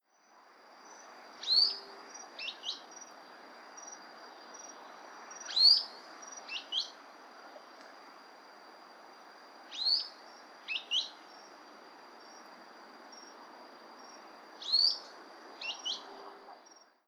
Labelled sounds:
Ochre-cheeked Spinetail (Synallaxis scutata)
- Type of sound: song
- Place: Above San Juan de Oro, Puno, Peru
- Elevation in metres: 1450
- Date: 2007-06-12
- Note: specimen collected